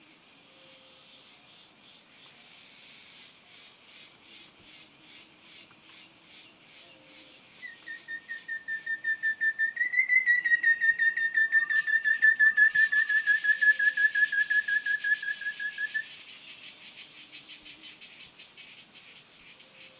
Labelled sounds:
Rufous-fronted Antthrush (Formicarius rufifrons)
- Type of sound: song